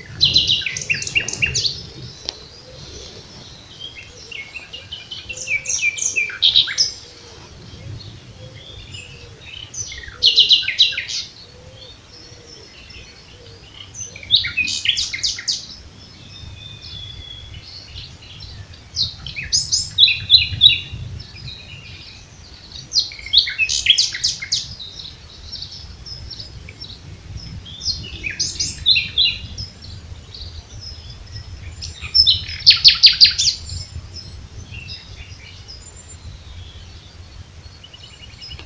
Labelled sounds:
Common Nightingale (Luscinia megarhynchos)
- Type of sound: song